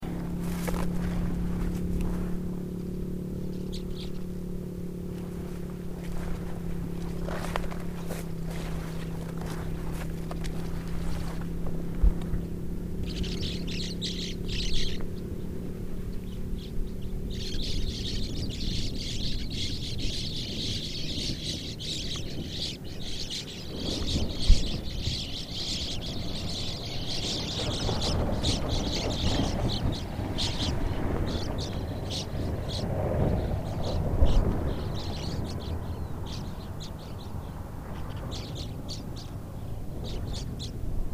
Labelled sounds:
Mountain Parakeet (Psilopsiagon aurifrons)
- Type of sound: song
- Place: Abra Pampa, Cochinoca, Jujuy Province, Argentina
- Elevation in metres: 3500
- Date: 2013-01-19 12:00